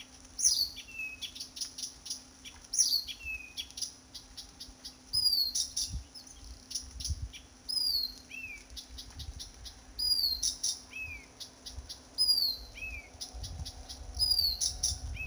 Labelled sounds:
Blyth's Reed Warbler (Acrocephalus dumetorum)
- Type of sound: song